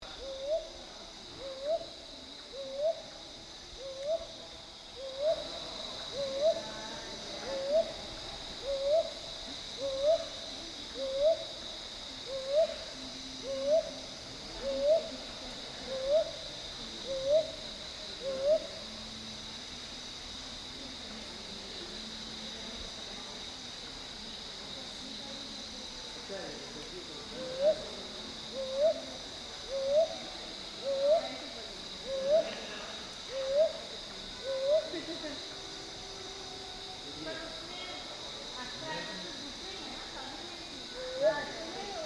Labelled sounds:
Brown Hawk-Owl (Ninox scutulata)
- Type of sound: song
- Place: Nameri National Park, Assam, India
- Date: 2009-02-08